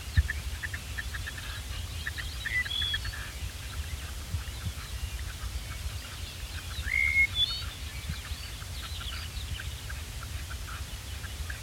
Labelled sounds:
Dupont's Lark (Chersophilus duponti)
- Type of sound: song